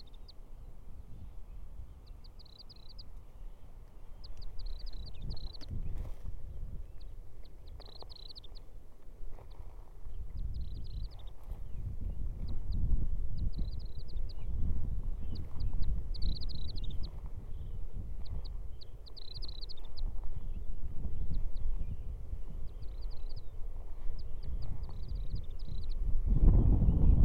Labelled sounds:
Buff-winged Cinclodes (Cinclodes fuscus)
- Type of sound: song